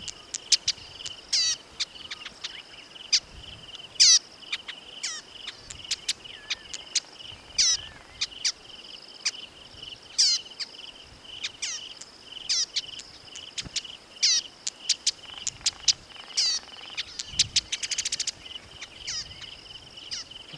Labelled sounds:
Rock-loving Cisticola (Cisticola emini)